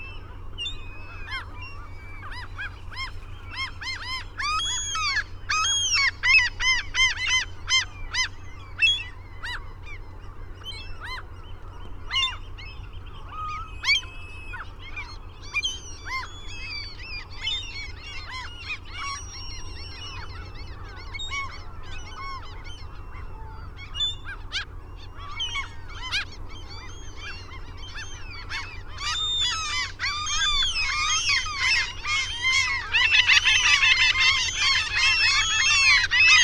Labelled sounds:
Common Gull (Larus canus)